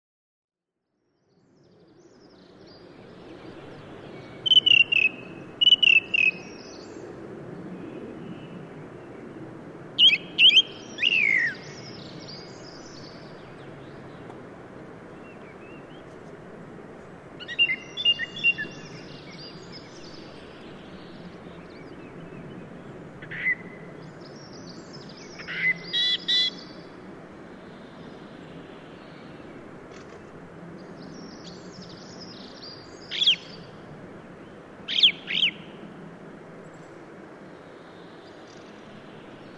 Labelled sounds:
Song Thrush (Turdus philomelos)
- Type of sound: song
- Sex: male
- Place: Vereiner Alm, Mittenwald, Garmisch-Partenkirchen, Upper Bavaria, Bavaria, Germany
- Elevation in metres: 1400
- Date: 2013-05-04 11:40
- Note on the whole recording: Bird singing from top of spruce in mature montane forest. Overcast day, calm weather. Recording Equipment: Telinga Pro 7 Stereo Dat Mic, Sounddevices 702